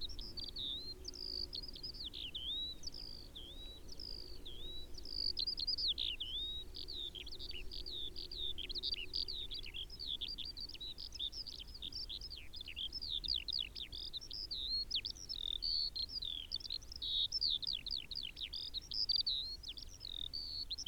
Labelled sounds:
Eurasian Skylark (Alauda arvensis)
- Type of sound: song